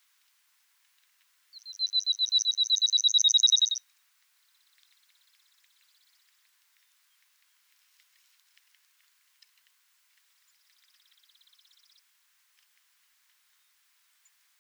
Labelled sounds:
Brewer's Sparrow (Spizella breweri)
- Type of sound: song